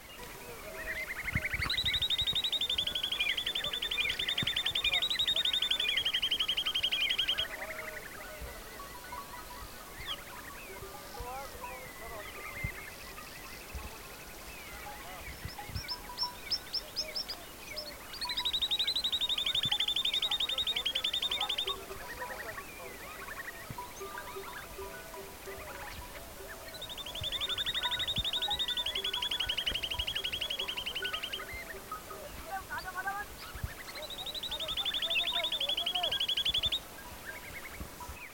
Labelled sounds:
Common Babbler (Argya caudata)
- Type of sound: song